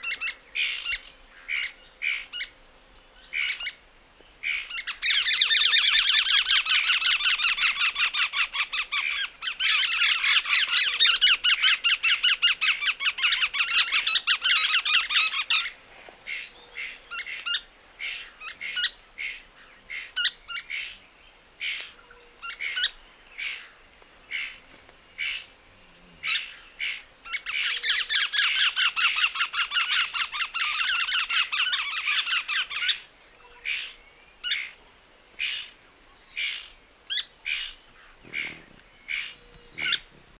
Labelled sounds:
Rusty-backed Spinetail (Cranioleuca vulpina)